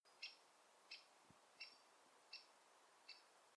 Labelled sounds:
Great Spotted Woodpecker (Dendrocopos major)
- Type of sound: call
- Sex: male
- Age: adult
- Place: Saint-André-les-Vergers, Aube, Grand Est, France
- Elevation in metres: 120
- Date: 2020-01-25 10:00